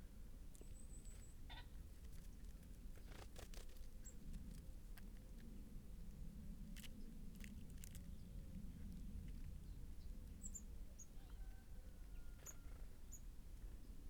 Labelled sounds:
Eurasian Blue Tit (Cyanistes caeruleus)
- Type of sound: call